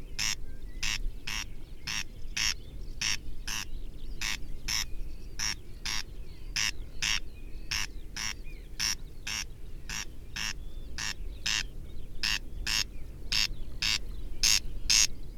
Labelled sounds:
Corn Crake (Crex crex)
- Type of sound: song